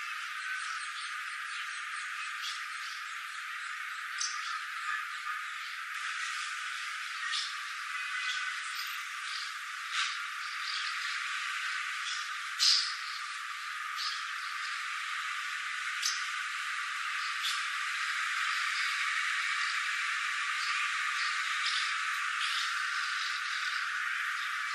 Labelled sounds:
Common House Martin (Delichon urbicum)